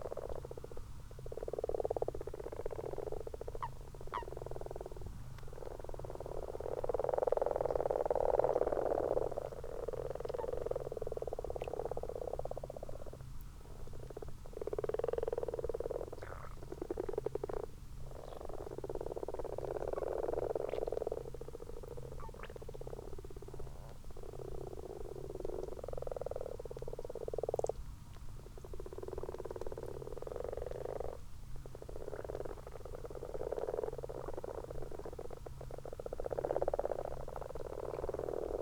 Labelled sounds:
Common Frog (Rana temporaria)
- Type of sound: advertisement call